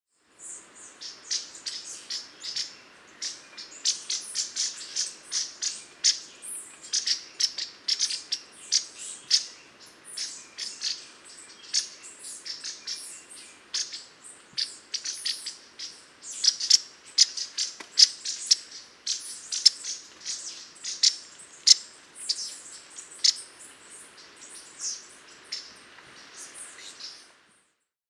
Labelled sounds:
Dusky-faced Tanager (Mitrospingus cassinii)